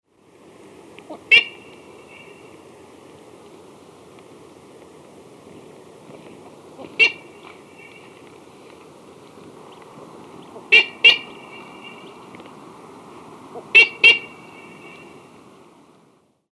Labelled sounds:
Black-faced Ibis (Theristicus melanopis)
- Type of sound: song
- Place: PN Lago Puelo, Chubut, Argentina